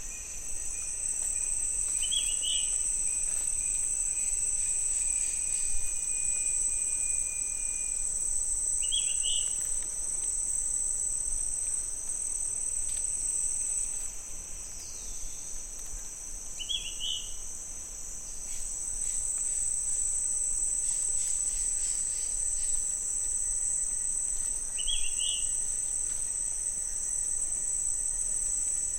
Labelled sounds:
Tiny Tyrant-Manakin (Tyranneutes virescens)
- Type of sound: song
- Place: Presidente Figueiredo, Cachoeira da Onca RPPN, Amazonas, Brazil
- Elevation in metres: 110
- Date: 2017-09-06 09:00